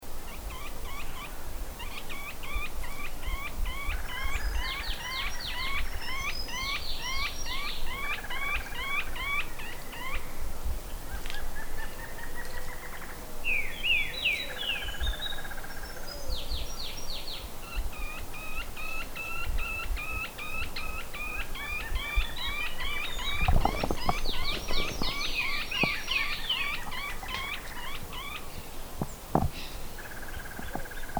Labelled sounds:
Planalto Woodcreeper (Dendrocolaptes platyrostris)
- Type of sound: call
- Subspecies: intermedius
- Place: Três Lagoas, Mato Grosso do Sul, Brazil
- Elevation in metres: 320
- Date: 2012-08-13 06:30
- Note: FNJV 29419 - Casa da Floresta